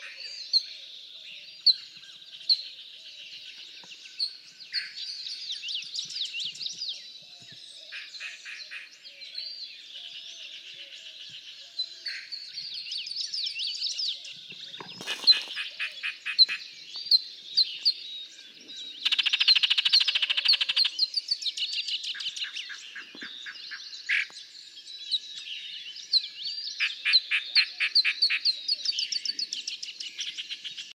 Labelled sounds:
Abert's Towhee (Melozone aberti)